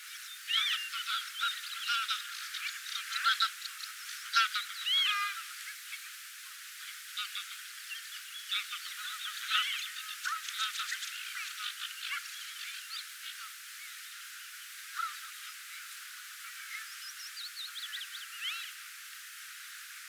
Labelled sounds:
Western Marsh Harrier (Circus aeruginosus)
- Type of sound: song
- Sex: male
- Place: Maarssen, Maarssen, Utrecht, Netherlands
- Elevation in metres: 0
- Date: 2018-04-18 14:32
- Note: Male displaying high in the sky. Calls @ 0:00.5, @ 0:04.5, @ 0:09.5 and @ 0:18.5